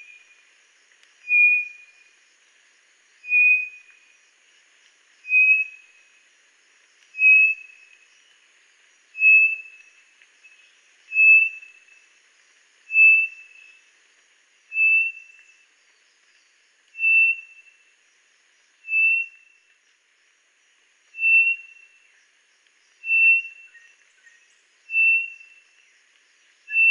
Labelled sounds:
Maroon-breasted Philentoma (Philentoma velata)